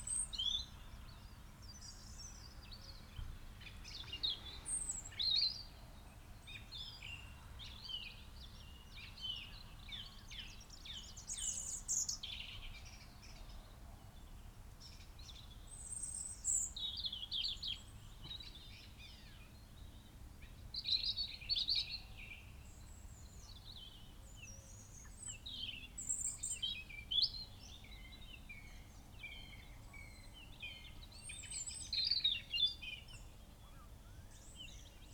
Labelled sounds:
European Robin (Erithacus rubecula)
- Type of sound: song